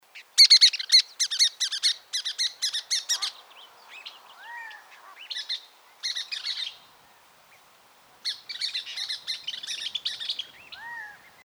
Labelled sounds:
Western Kingbird (Tyrannus verticalis)
- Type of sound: call, flight call
- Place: Rodeo, Hidalgo County, New Mexico, United States
- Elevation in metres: 1200
- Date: 2009-05-17 06:54
- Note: first excited vocalization was given in flight; next two segments perched